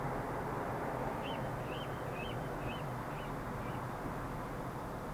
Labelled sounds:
Water Rail (Rallus aquaticus)
- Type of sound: nocturnal flight call
- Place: Lokeren, Oost-Vlaanderen, Vlaanderen, Belgium
- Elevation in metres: 10
- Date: 2020-06-01 01:26